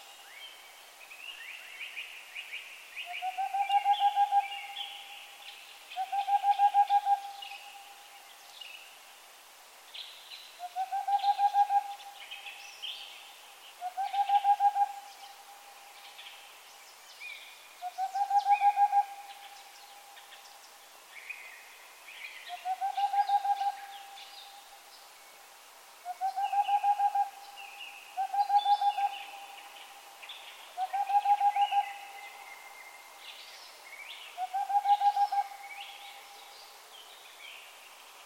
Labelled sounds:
Boreal Owl (Aegolius funereus)
- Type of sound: song